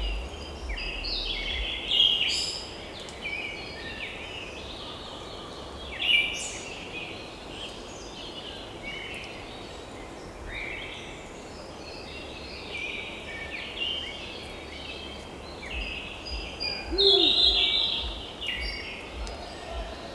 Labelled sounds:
Ural Owl (Strix uralensis)